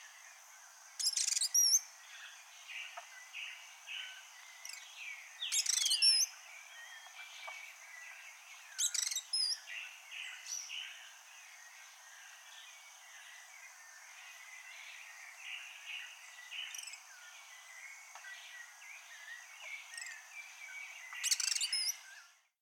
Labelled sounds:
Crested Becard (Pachyramphus validus)
- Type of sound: song